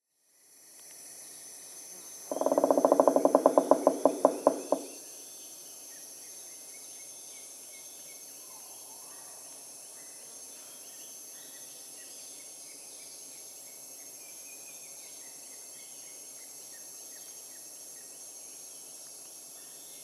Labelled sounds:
Rufous Woodpecker (Micropternus brachyurus)
- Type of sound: drumming
- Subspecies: badius
- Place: Ulu Muda, Kedah (nr Earth Lodge), Malaysia
- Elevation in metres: 120
- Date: 2018-03-21 09:00